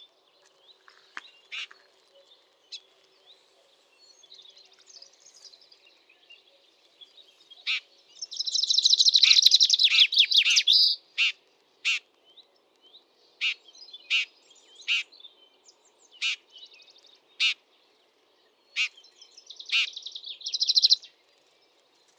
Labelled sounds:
Red-backed Shrike (Lanius collurio)
- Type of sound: song